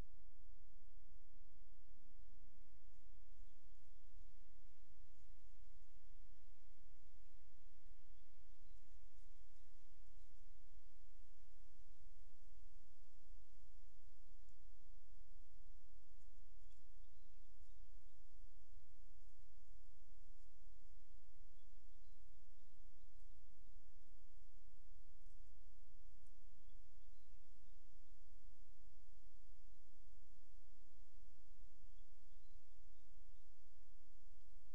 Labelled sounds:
Tawny Owl (Strix aluco)
- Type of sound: call